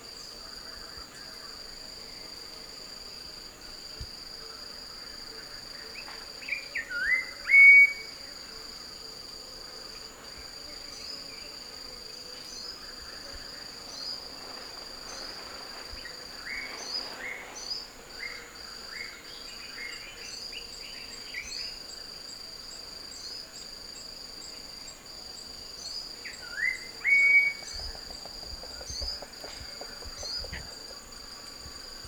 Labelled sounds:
Tanzanian Illadopsis (Illadopsis distans)
- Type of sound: song